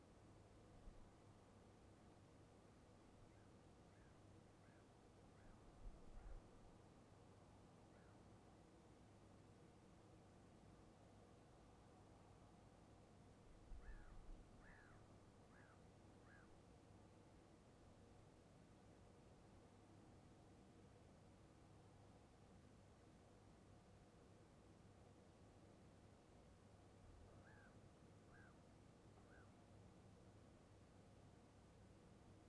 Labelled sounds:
Black-headed Gull (Chroicocephalus ridibundus)
- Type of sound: nocturnal flight call
- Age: adult
- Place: Scaldwell, Northamptonshire, United Kingdom
- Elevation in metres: 110
- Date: 2021-03-08 19:40
- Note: -Zoom H1 and homemade parabolic